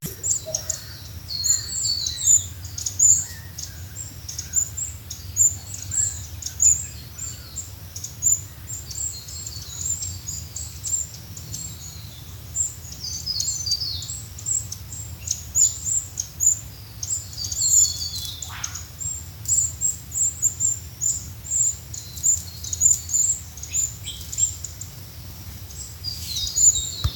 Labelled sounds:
Red-browed Finch (Neochmia temporalis)
- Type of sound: call
- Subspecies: temporalis
- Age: adult
- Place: Enoggera Dam, Brisbane City, Queensland, Australia
- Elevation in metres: 70
- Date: 2020-06-25 15:51